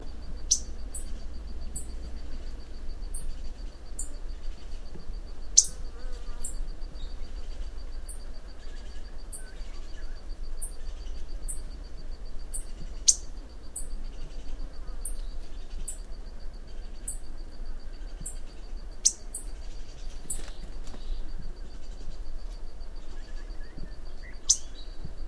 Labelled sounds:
Cabanis's Seedeater (Amaurospiza concolor)
- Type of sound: call
- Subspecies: relicta
- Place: Ayutla, Izúcar de Matamoros, Puebla, Mexico
- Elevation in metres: 1500
- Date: 2016-08-12 14:30